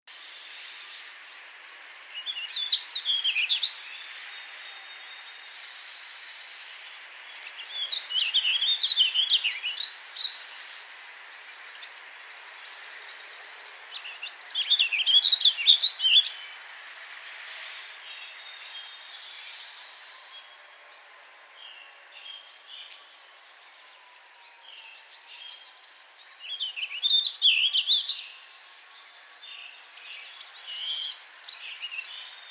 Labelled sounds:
Warbling Vireo (Vireo gilvus)
- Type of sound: call, song
- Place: Elsen's Hill, DuPage County, Illinois, United States
- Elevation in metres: 240
- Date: 2016-05-05 06:38